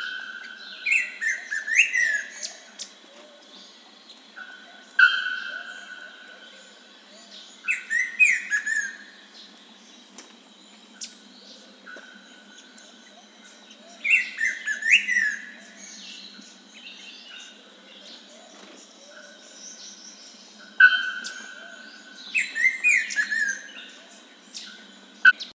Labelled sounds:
Black-throated Grosbeak (Saltator fuliginosus)
- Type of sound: song